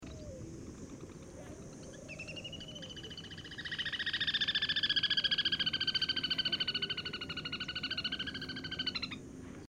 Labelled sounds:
Little Grebe (Tachybaptus ruficollis)
- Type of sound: song
- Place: Al Saad Lake - SE side, Saudi Arabia
- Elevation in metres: 170
- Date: 2022-08-19 15:00